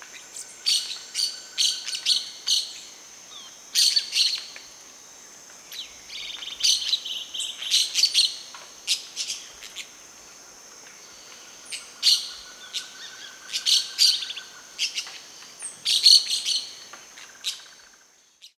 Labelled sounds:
Golden-winged Parakeet (Brotogeris chrysoptera)
- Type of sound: call